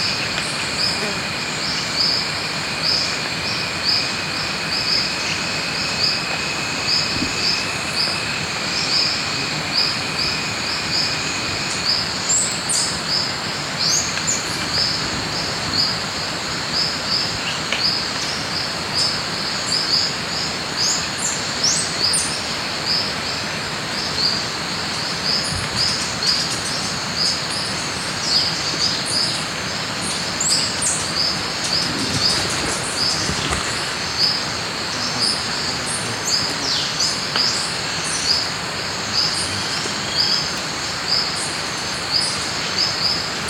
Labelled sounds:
Russet Antshrike (Thamnistes anabatinus)
- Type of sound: call